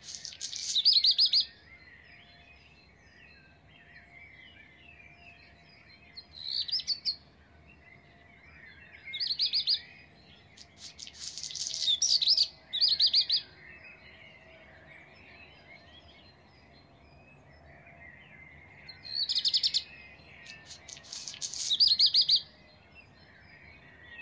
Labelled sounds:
Black Redstart (Phoenicurus ochruros)
- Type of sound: song